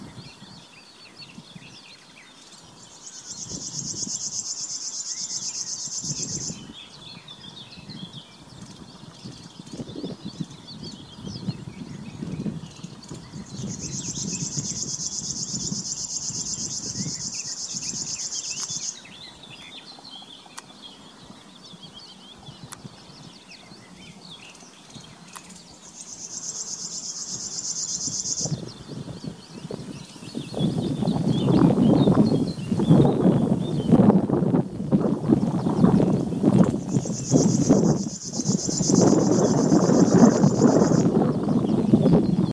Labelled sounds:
River Warbler (Locustella fluviatilis)
- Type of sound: song
- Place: Feanwâlden, Tytsjerksteradiel, Friesland, Netherlands
- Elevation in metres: 0
- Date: 2018-06-09 08:00